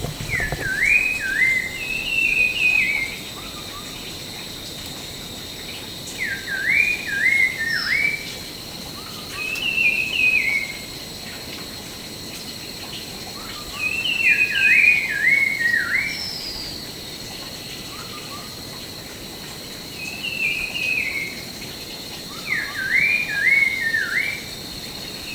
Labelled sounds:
Scarlet-faced Liocichla (Liocichla ripponi)
- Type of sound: song
- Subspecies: wellsi
- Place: 德孚自然保护区(DoFu Natural Reserve), Baise, Guangxi, China
- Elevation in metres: 1200
- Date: 2022-08-04 06:49